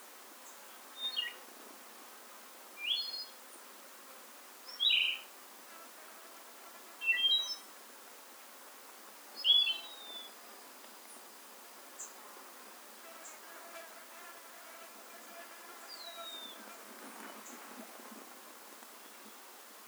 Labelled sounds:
Andean Solitaire (Myadestes ralloides)
- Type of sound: song